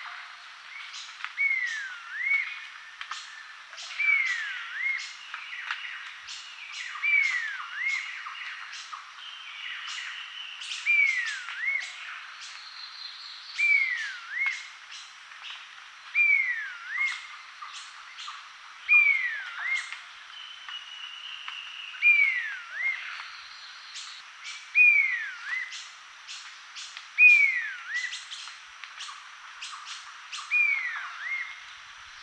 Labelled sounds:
Dusky-tailed Flatbill (Ramphotrigon fuscicauda)
- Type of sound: song